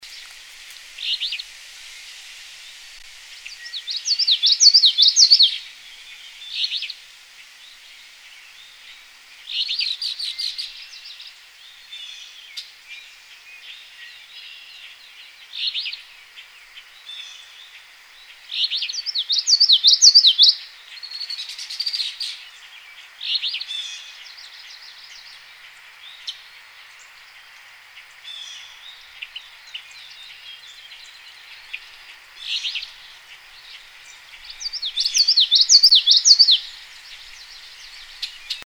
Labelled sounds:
Alder Flycatcher (Empidonax alnorum)
- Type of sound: song
- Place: Upper Hanover (near Pennsburg), Montgomery, Pennsylvania, United States
- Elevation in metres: 90
- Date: 2014-05-24 09:12